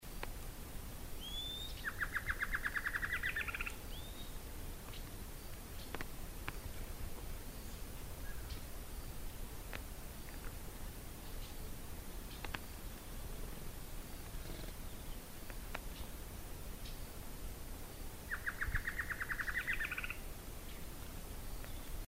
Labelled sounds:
Chapman's Antshrike (Thamnophilus zarumae)
- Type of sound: song
- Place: Parque Nacional Cerros de Amotape-Tumbes, Peru
- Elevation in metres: 550